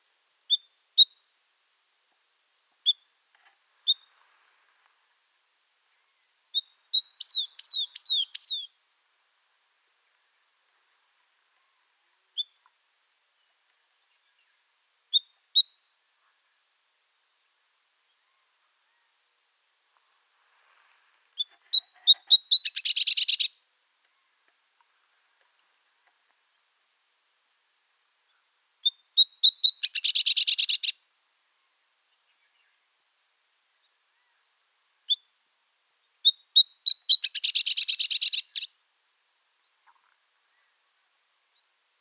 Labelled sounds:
Abert's Towhee (Melozone aberti)